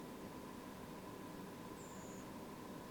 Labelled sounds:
Redwing (Turdus iliacus)
- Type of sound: nocturnal flight call
- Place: Arrondissement de Lyon (near Champagne-au-Mont-d'Or), Rhône, Auvergne-Rhône-Alpes, France
- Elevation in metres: 280
- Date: 2023-10-22 05:30